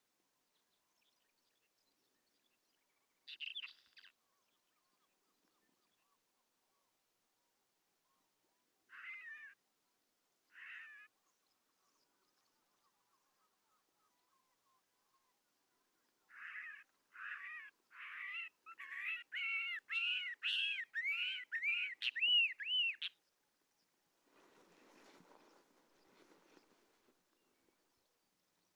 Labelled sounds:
Isabelline Wheatear (Oenanthe isabellina)